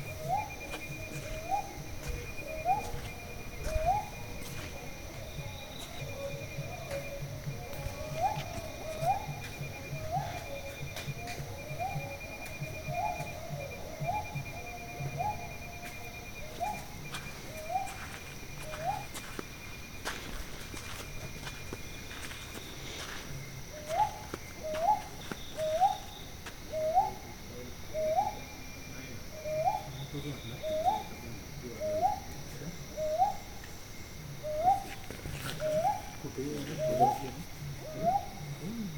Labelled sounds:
Brown Hawk-Owl (Ninox scutulata)